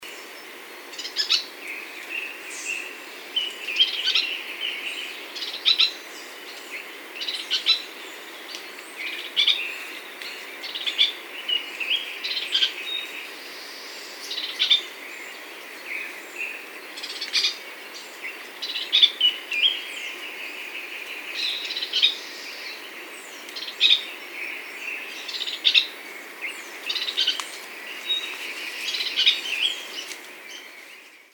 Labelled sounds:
Rufous-capped Spinetail (Synallaxis ruficapilla)
- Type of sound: song
- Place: Itatiaia National Park. Rio Maromba trail, Brazil
- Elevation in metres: 1300
- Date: 2008-11-13 15:34
- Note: Natural